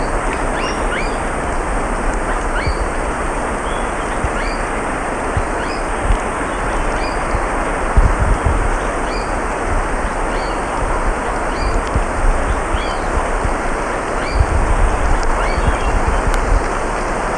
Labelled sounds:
Azara's Spinetail (Synallaxis azarae)
- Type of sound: song
- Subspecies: media
- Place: Zamora, Zamora-Chinchipe, Ecuador
- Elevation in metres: 900
- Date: 1996-11-12
- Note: Rushing river in background